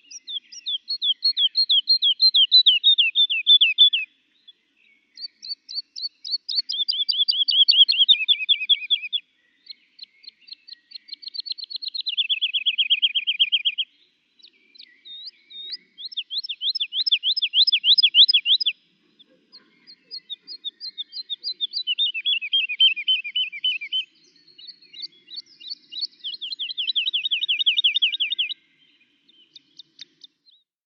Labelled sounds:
Woodlark (Lullula arborea)